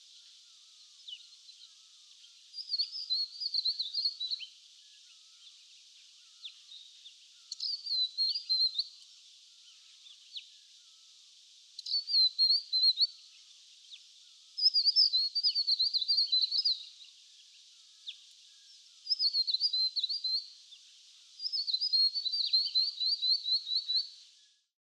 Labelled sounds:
Verditer Flycatcher (Eumyias thalassinus)
- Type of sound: song